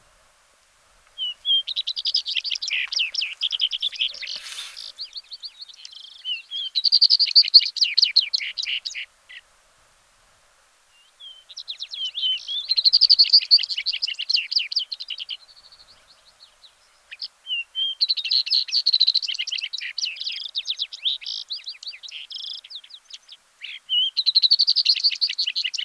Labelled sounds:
Vesper Sparrow (Pooecetes gramineus)
- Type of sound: song